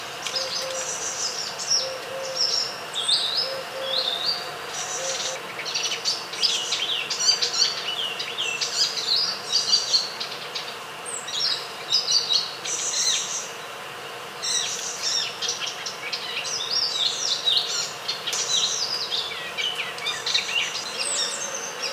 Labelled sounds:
Icterine Warbler (Hippolais icterina)
- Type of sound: song
- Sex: male
- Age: adult
- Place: Montpellier, Hérault, Occitanie, France
- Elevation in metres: 40
- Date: 2023-05-21 16:27
- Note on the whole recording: Migration stopover (not breeding here)